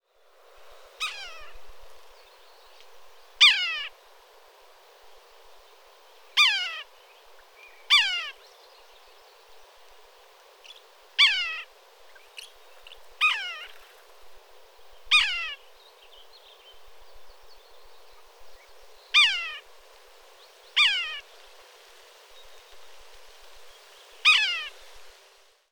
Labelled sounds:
Red-naped Sapsucker (Sphyrapicus nuchalis)
- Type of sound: scolding cries
- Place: Two Ocean Lake, Grand Teton NP, Wyoming, United States
- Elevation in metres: 2104
- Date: 2008-06-27 13:27
- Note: Scolding cries from a Red-naped Sapsucker while recording a Tree Swallow in a nearby nest hole in a Quaking Aspen